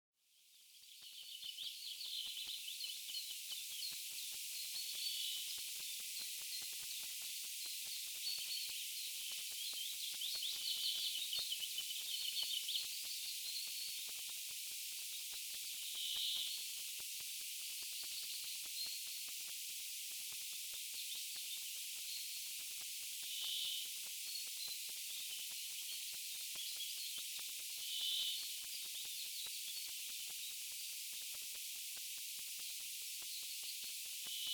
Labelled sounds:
Brambling (Fringilla montifringilla)
- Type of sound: song
- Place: Hoornse Bos, Netherlands
- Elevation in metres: 0
- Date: 1987-06-05
- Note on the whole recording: Hoornse Bos, 5 juni. Erg slechte opname. Zacht is de karakteristieke zang te horen, aan het eind wat roepjes die doen denken aan die van Boomkruiper. Boomkruipers kwamen op dat moment trouwens op Terschelling nog niet voor. from:"Zangers op Terschelling in 1987",2004, Rombout de Wijs